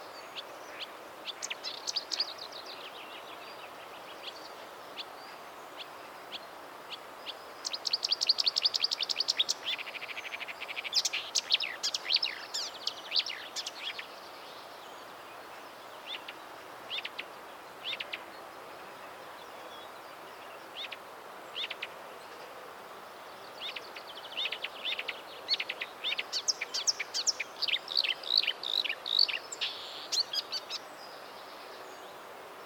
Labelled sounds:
Marsh Warbler (Acrocephalus palustris)
- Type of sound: song